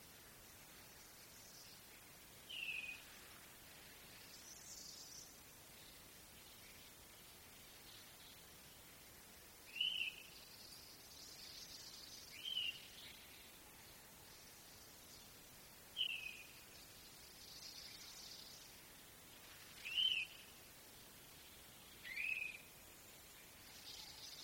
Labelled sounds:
Streaked Wren-Babbler (Gypsophila brevicaudata)
- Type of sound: call, song
- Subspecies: griseigularis
- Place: (Phnom Aoral) ឃុំ ត្រពាំងជោ, ស្រុកឱរ៉ាល់, ខេត្តកំពង់ស្ពឺ, Cambodia
- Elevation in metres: 1700
- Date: 2015-02-15 07:00